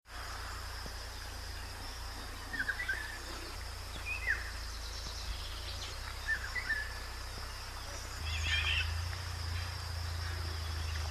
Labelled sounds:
Eurasian Golden Oriole (Oriolus oriolus)
- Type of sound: call, song
- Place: Donões, Montalegre, Vila Real, Portugal
- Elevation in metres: 950
- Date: 2019-06-15 09:08